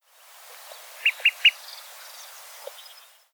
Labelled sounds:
Olive-sided Flycatcher (Contopus cooperi)
- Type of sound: call
- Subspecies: cooperi
- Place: United States Goshen, Bingham County, Idaho, United States
- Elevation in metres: 1830
- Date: 2011-06-12 11:02